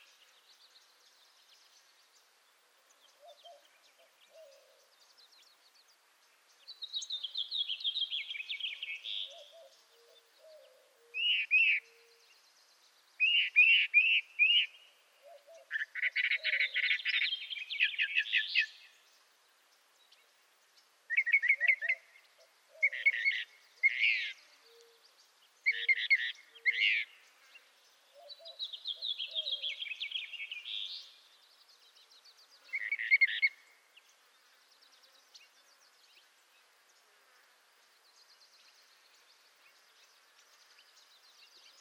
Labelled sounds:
Northern Mockingbird (Mimus polyglottos)
- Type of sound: song